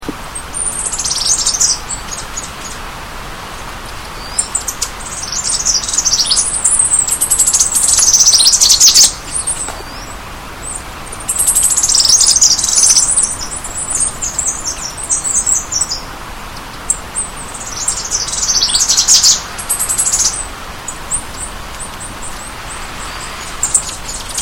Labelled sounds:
Citrine Warbler (Myiothlypis luteoviridis)
- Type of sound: song
- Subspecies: luteoviridis
- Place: La Libertad, Cañar, Ecuador
- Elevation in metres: 3000
- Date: 2002-08-10 18:00